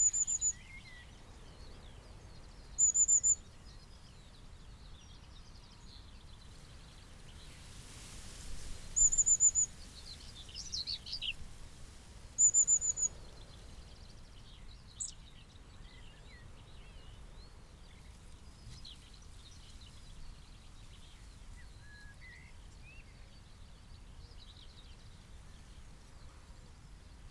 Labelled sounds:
Common Whitethroat (Curruca communis)
- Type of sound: song